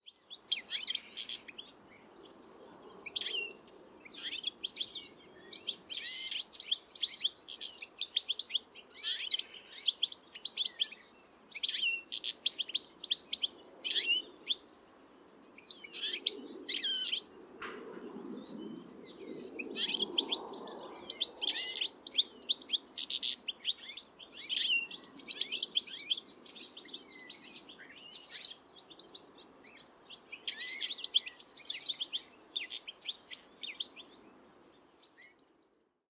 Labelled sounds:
European Goldfinch (Carduelis carduelis)
- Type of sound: song
- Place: La Pava, Gavá, Barcelona, Catalunya, Spain
- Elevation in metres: 0
- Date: 2019-12-19 12:00